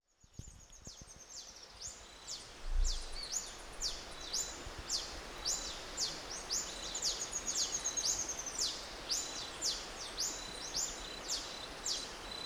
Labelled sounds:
Yellow-throated Bush Tanager (Chlorospingus flavigularis)
- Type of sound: song
- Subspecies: flavigularis
- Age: adult
- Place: Cóndor Mirador road, El Pangui, Zamora Chinchipe, Ecuador
- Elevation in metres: 1500
- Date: 2023-03-17 08:30